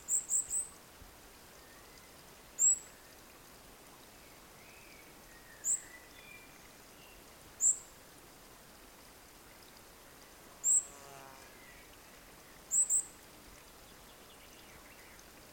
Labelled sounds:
Goldcrest (Regulus regulus)
- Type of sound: call